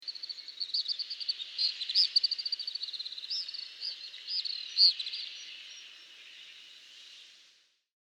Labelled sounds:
Pacific Swift (Apus pacificus)
- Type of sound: call
- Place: Kiritappu area, Hokkaido, Japan
- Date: 2015-06-03 10:00
- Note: Near colony on cliff facing ocean